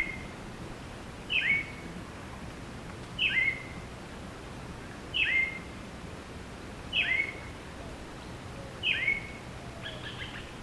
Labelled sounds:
Red-legged Thrush (Turdus plumbeus)
- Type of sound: song